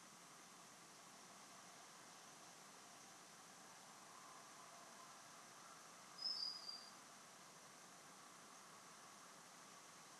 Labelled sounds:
Common Sandpiper (Actitis hypoleucos)
- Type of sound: nocturnal flight call